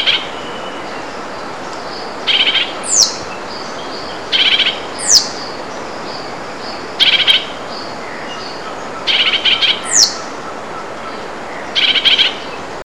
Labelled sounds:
Green-chinned Euphonia (Euphonia chalybea)
- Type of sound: call